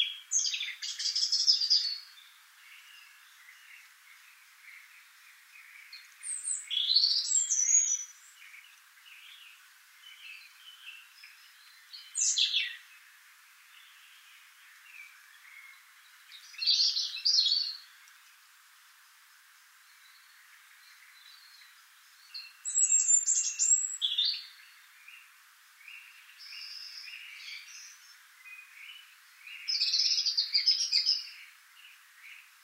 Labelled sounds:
European Robin (Erithacus rubecula)
- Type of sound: song